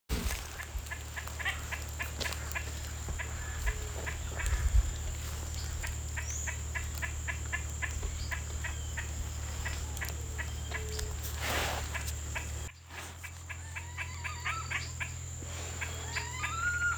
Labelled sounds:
Henna-capped Foliage-gleaner (Clibanornis rectirostris)
- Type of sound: call
- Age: adult
- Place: Aquidauana, Mato Grosso do Sul, Brazil
- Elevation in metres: 130
- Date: 2022-07-25 15:14
- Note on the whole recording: Calling from brush and shrubs along riverbank